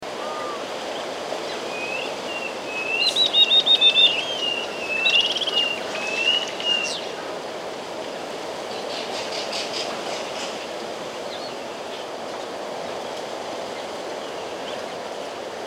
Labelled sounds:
Klaas's Cuckoo (Chrysococcyx klaas)
- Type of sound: song
- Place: Chiredzi, Masvingo Province, Zimbabwe
- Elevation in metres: 300
- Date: 2019-12-05 17:00
- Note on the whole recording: Hippos call in background. Chipinda Pools, Gonarezhou National Park